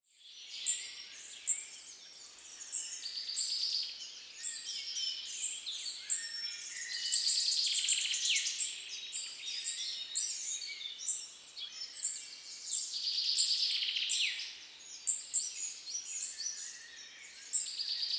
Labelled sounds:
Hawfinch (Coccothraustes coccothraustes)
- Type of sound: call
- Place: Velyki Berehy, Berehivs'kyi district, Zakarpattia Oblast, Ukraine
- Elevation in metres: 130
- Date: 2023-04-28 09:15